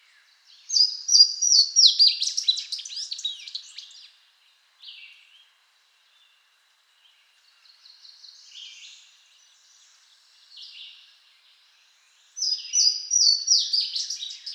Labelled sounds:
Louisiana Waterthrush (Parkesia motacilla)
- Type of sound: song
- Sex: male
- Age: adult
- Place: Pulltite Campground, Ozark National Scenic Riverways, Missouri, United States
- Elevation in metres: 240
- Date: 2023-05-22 09:25
- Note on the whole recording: not seen; interval shortened at 0:44